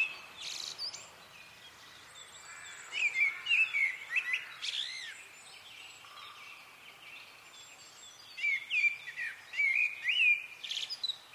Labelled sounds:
Common Blackbird (Turdus merula)
- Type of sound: song